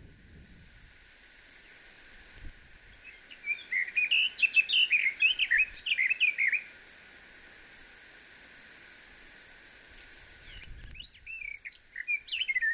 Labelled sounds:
Garden Warbler (Sylvia borin)
- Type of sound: song